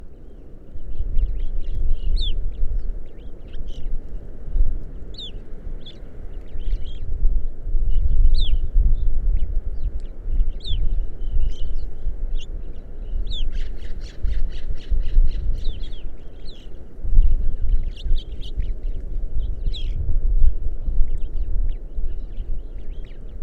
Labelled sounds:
Evening Grosbeak (Hesperiphona vespertina)
- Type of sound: call, flight call
- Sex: female, male
- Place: Sister-City Park, Pocatello, Bannock County, Idaho, United States
- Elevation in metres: 1468
- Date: 2018-03-04 09:15
- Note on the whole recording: This flock of type 1 Evening Grosbeaks were foraging in Russian Olives and nearby Rocky Mountain Junipers on the edge of the grassy park and low-quality sagebrush steppe with scattered and clumped junipers. The birds perched atop the Russian Olive mostly calling and perching. They foraged some but mostly focused their feeding attention on the junipers. The flock sex ratio appeared to be mostly females. The weather was mostly cloudy with a foot of fairly fresh snow. Intermittent breeze and cold temperatures